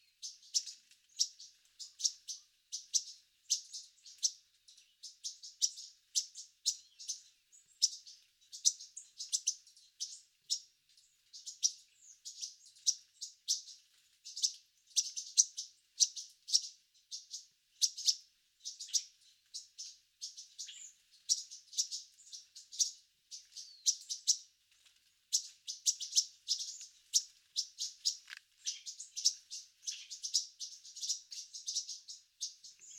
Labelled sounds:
Audubon's Warbler (Setophaga auduboni)
- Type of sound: call
- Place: Cabañas Terrasas de la Tierra, San Sebastián Río Hondo, San Mateo Río Hondo, Oaxaca, Mexico
- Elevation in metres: 2300
- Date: 2020-12-15 08:00